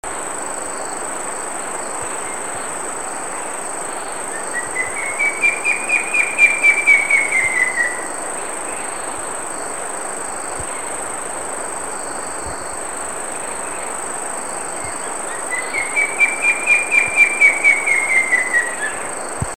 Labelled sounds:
Cocoa Woodcreeper (Xiphorhynchus susurrans)
- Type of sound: song
- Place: near Brasso Seco, Northern Range, Trinidad & Tobago
- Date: 2007-04-08
- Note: ssp. susurrans